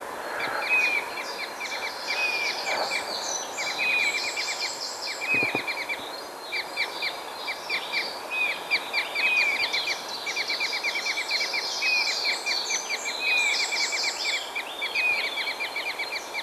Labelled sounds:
Red Crossbill (Loxia curvirostra)
- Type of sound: call
- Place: Siebentischwald, Augsburg, Bavarian Swabia, Bavaria, Germany
- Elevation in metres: 500
- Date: 2014-03-25 09:30
- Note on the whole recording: in mixed forest -& Pyrrhula pyrrhula, call